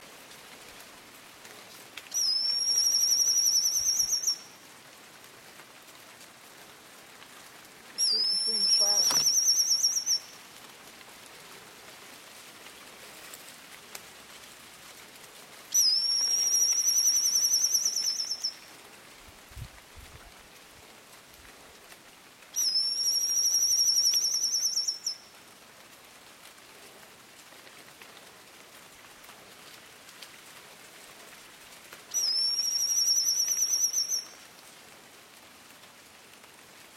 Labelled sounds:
White-rumped Hawk (Parabuteo leucorrhous)
- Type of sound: call
- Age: juvenile
- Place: Chical road, Carchi, Ecuador
- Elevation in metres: 2100
- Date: 2014-07-16 15:00
- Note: Along the road in subtropical forest. Perched on a dead snag